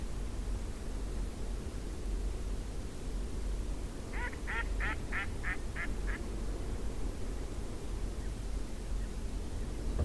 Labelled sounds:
Mallard (Anas platyrhynchos)
- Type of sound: call
- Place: Strandcamping Groede, camping in Zeeland direct aan zee (near Groede), Sluis, Zeeland, Netherlands
- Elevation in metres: 0
- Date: 2020-10-18 06:57